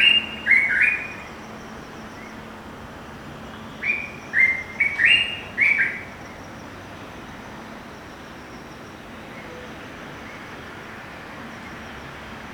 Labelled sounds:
Dark-capped Bulbul (Pycnonotus tricolor)
- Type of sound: song